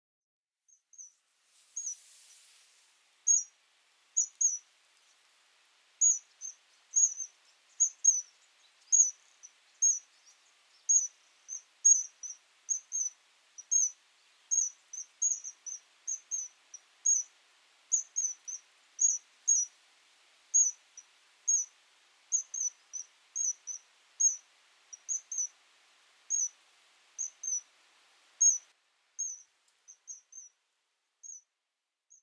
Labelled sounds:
Azure Kingfisher (Ceyx azureus)
- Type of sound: flight call, song
- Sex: female, male
- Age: adult
- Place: Wye, District Council of Grant, South Australia, Australia
- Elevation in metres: 10
- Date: 2021-08-14 15:00
- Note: Two adult birds which were highly vocal and very active in dense vegetation overhanging a narrow fast flowing creek. It was most likely the birds had their territory marked out and a nest in the vicinity